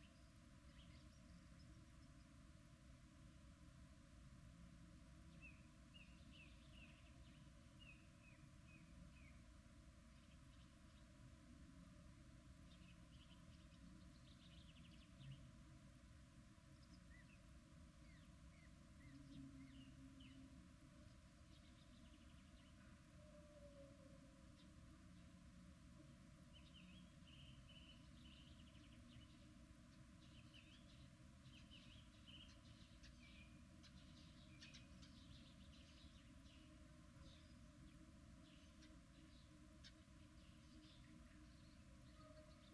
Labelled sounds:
Song Thrush (Turdus philomelos)
- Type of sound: song